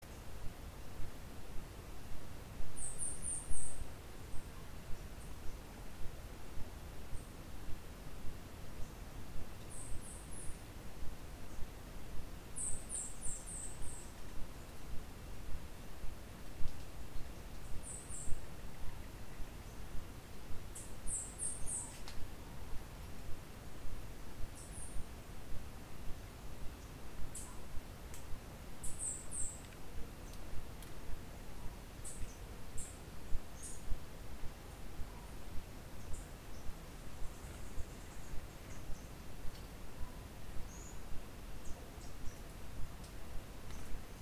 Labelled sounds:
Orange-billed Sparrow (Arremon aurantiirostris)
- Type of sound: song
- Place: Provincia de Guanacaste, Costa Rica
- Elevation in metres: 0
- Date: 2017-01-16 14:30